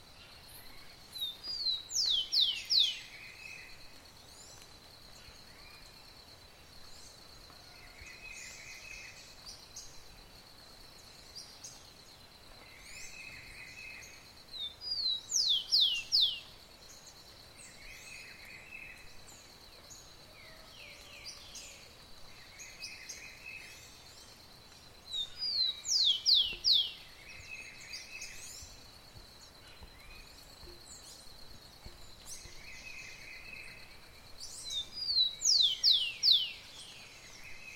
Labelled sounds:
Rufous-collared Sparrow (Zonotrichia capensis)
- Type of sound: song
- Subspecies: subtorquata
- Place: Santa Clara, Bocaina de Minas, Minas Gerais, Brazil
- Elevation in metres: 1300
- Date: 2015-11-07 08:00
- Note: Rural area near second growth forest